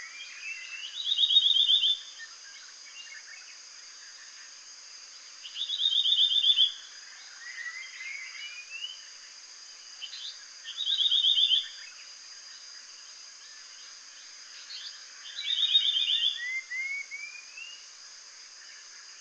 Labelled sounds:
Red-bellied Paradise Flycatcher (Terpsiphone rufiventer)
- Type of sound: song